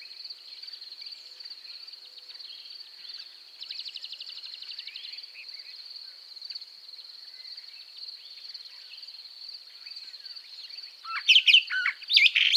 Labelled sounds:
Curve-billed Thrasher (Toxostoma curvirostre)
- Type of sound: song